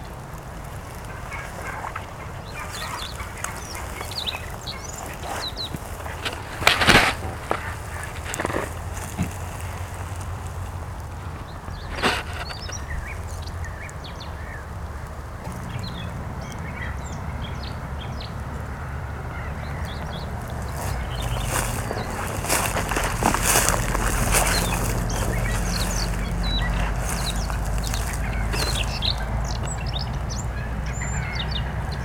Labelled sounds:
Siberian Rubythroat (Calliope calliope)
- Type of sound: song